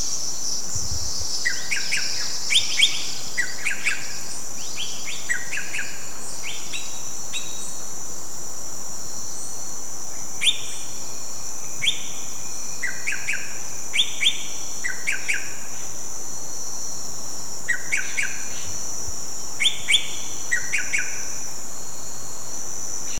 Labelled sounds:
Selva Cacique (Cacicus koepckeae)
- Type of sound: call